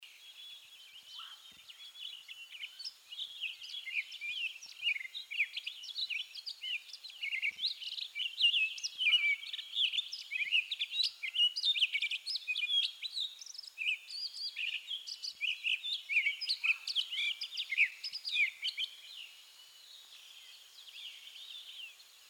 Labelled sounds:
Townsend's Solitaire (Myadestes townsendi)
- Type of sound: song
- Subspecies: townsendi
- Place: above Fawnskin, San Bernardino Mountinas, San Bernardino County, California, United States
- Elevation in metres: 2200
- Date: 1997-05-20 05:45